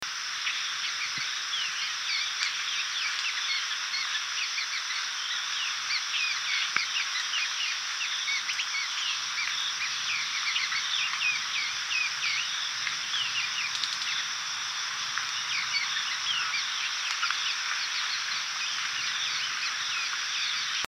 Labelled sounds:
South Pare White-eye (Zosterops winifredae)
- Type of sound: call
- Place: Same, Kilimanjaro Region, Tanzania
- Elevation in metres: 2100
- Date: 2017-10-25 12:04
- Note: "South Pare White-eye"